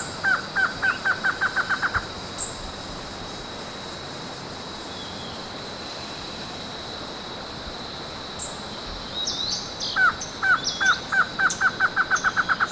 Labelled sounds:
Northern Slaty Antshrike (Thamnophilus punctatus)
- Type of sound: song